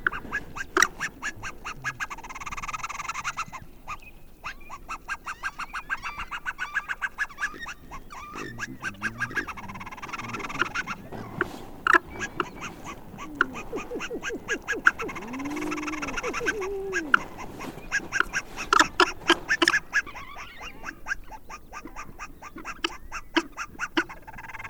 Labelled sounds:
Andean Goose (Chloephaga melanoptera)
- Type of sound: call